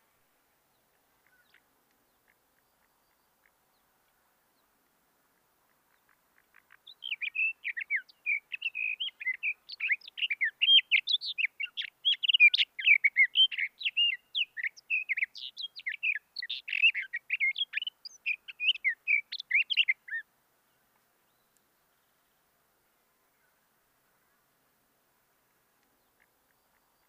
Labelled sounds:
Sage Thrasher (Oreoscoptes montanus)
- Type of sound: song